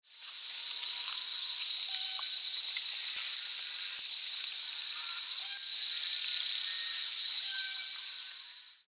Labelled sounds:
Straneck's Tyrannulet (Serpophaga griseicapilla)
- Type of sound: song
- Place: Acambuco, Tartagal, Salta, Argentina
- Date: 2005-06-30